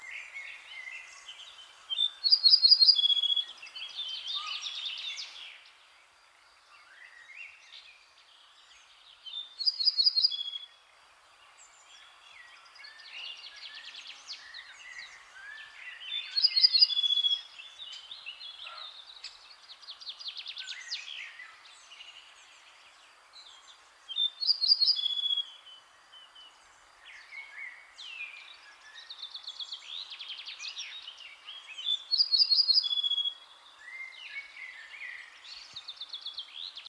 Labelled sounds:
Ortolan Bunting (Emberiza hortulana)
- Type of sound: song
- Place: Apácatorna, Ajkai, Veszprém, Hungary
- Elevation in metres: 150
- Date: 2015-06-07 20:00